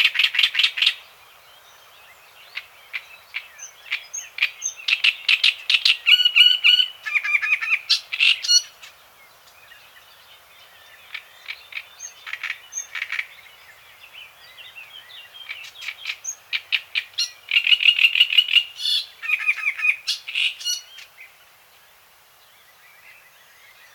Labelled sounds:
Great Reed Warbler (Acrocephalus arundinaceus)
- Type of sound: song